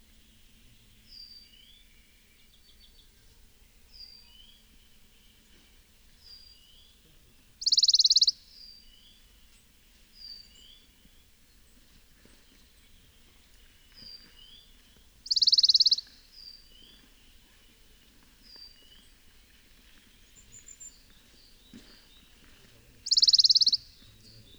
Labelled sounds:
Western Bonelli's Warbler (Phylloscopus bonelli)
- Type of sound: song